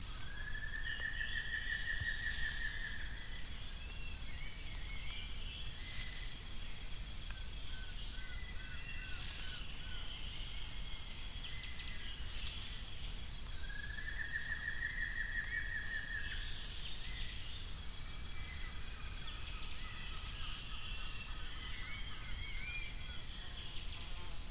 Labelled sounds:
Uniform Finch (Haplospiza unicolor)
- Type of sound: song
- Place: Intervales National Park, Sao Paulo, Brazil
- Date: 2004-08-05 10:00
- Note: ID certainty 100%. (Archiv. tape 331 side A track 7 seq. A)